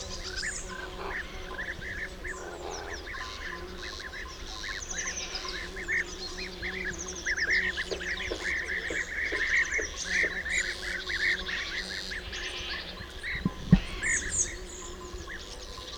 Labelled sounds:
European Bee-eater (Merops apiaster)
- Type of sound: call
- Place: Lesvos, Northern Aegean, Egeo, Greece
- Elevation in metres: 140
- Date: 2016-06-02 07:00